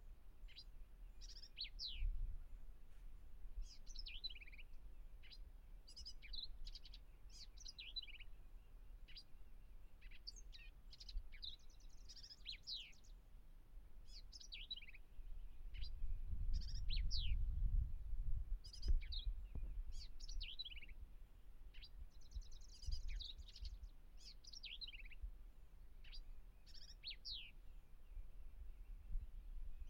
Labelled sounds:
Black-capped Vireo (Vireo atricapilla)
- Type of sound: song